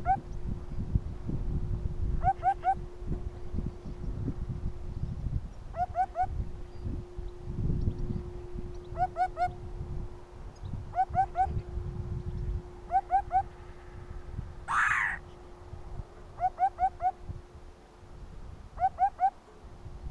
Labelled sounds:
Eurasian Hoopoe (Upupa epops)
- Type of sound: call